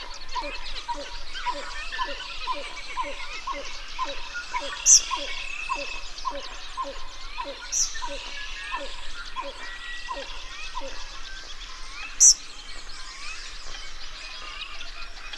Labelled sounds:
Eastern Kingbird (Tyrannus tyrannus)